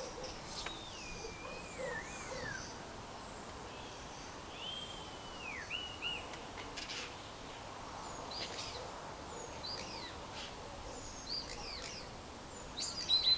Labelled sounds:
Common Starling (Sturnus vulgaris)